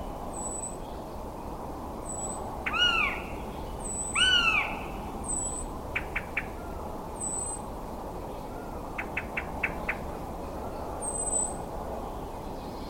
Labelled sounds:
Northern Goshawk (Accipiter gentilis)
- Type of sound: call